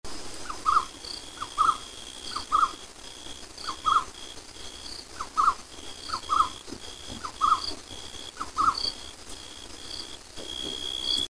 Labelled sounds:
Tawny-collared Nightjar (Antrostomus salvini)
- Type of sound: song
- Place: Santiago, Santiago, Nuevo Leon, Mexico
- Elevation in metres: 650
- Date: 2023-08-04 04:22